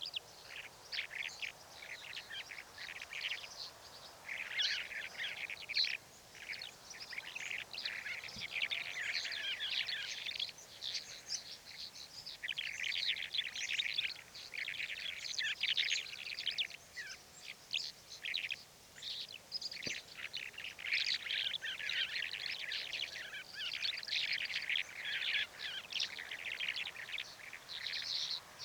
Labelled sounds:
Calandra Lark (Melanocorypha calandra)